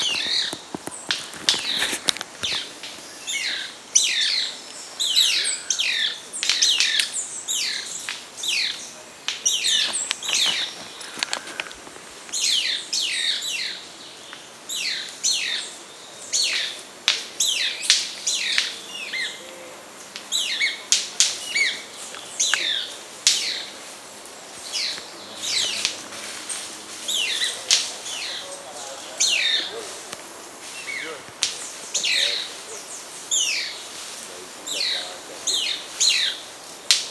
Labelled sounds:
Golden-collared Manakin (Manacus vitellinus)
- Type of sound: song, bill or wing snaps
- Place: Universidad de Panama Bosque Experimental, Provincia de Darién, Panama
- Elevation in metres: 50
- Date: 2018-03-21 07:40